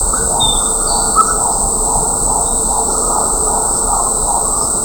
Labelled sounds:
Fischer's Turaco (Tauraco fischeri)
- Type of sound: song
- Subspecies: zanzibaricus
- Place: Jozani Forest NP, Kusini, Unguja South Region, Tanzania
- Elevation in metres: 20
- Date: 2021-01-07 07:13